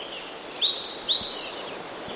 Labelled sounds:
Grey-headed Canary-flycatcher (Culicicapa ceylonensis)
- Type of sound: song
- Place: Cikaniki Research Station, Gunung Halimun Salak NP, Nanggung, Bogor, Jawa Barat, Indonesia
- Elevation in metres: 1100
- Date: 2015-04-26 08:00